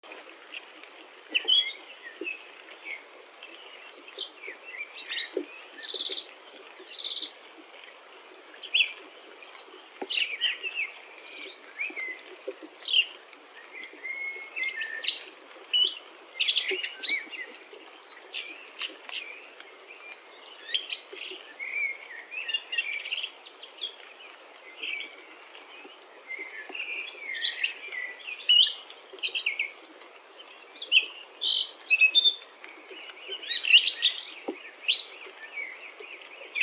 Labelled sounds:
Song Thrush (Turdus philomelos)
- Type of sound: song
- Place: Augsburg, Hugenotten Weg -7brusta.nihol, Germany
- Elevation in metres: 500
- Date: 2017-05-24 20:30